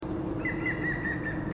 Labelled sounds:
European Green Woodpecker (Picus viridis)
- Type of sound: call
- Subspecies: viridis
- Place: Paris, Paris, Île-de-France, France
- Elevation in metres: 50
- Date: 2018-08-05 10:00
- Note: A bird calling from wooded area. It sounds like a Green Woodpecker to me